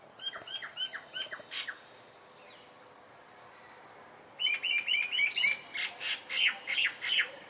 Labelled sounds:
Common Myna (Acridotheres tristis)
- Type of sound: song
- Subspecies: tristis
- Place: Pune, Pune, Maharashtra, India
- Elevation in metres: 600
- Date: 2018-07-31 16:30